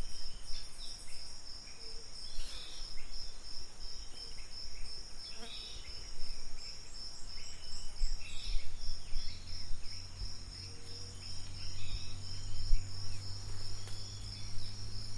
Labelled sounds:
Purple Honeycreeper (Cyanerpes caeruleus)
- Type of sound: call